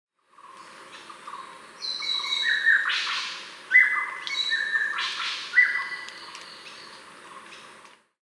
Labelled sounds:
Lesser Racket-tailed Drongo (Dicrurus remifer)
- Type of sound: song
- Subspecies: peracensis
- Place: Fraser's Hill, Pahang, Malaysia
- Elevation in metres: 1200
- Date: 2019-09-14 08:30